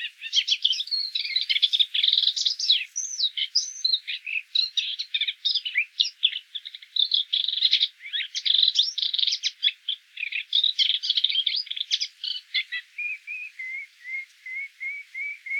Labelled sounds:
Moustached Warbler (Acrocephalus melanopogon)
- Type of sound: song